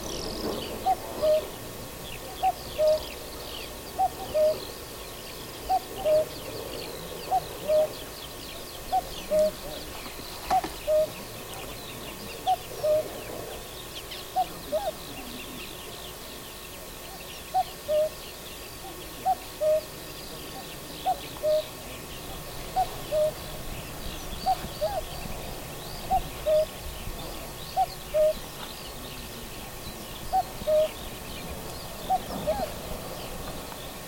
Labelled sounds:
Common Cuckoo (Cuculus canorus)
- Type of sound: call, song
- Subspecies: bakeri
- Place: Haixi, Qinghai, China
- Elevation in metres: 3300
- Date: 2014-07-04 08:00